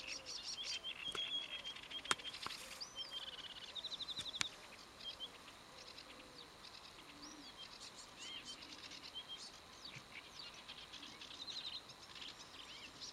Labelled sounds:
Savi's Warbler (Locustella luscinioides)
- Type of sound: song